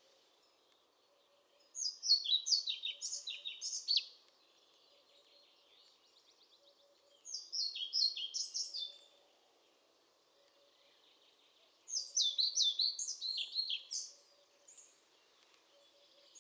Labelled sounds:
European Pied Flycatcher (Ficedula hypoleuca)
- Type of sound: song